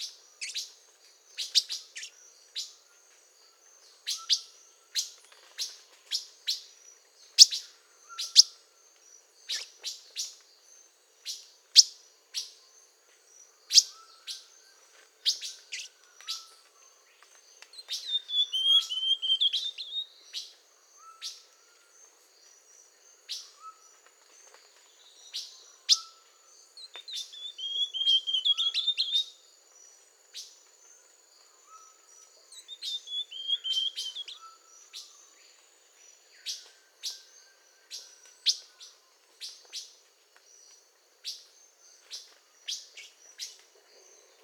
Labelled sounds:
Amazonian Grosbeak (Cyanoloxia rothschildii)
- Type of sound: call